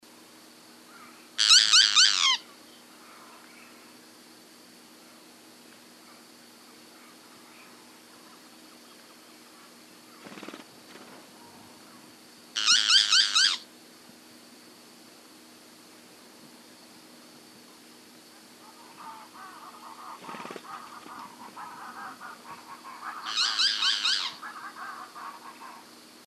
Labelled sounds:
Boat-billed Flycatcher (Megarynchus pitangua)
- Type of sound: call, wing sound
- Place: Rio Pixaim, Poconé, Mato Grosso, Brazil
- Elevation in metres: 110
- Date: 2007-07-10 7:45